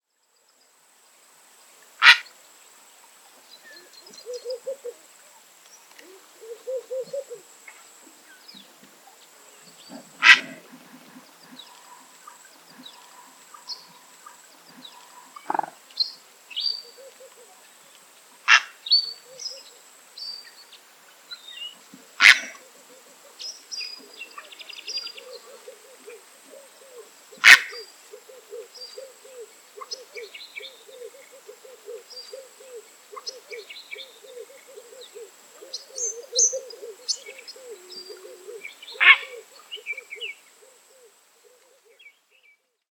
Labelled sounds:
Purple Heron (Ardea purpurea)
- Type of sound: call
- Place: City of Matlosana (near Klerksdorp), Southern DC, North West, South Africa
- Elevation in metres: 1300
- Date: 2021-03-22 17:00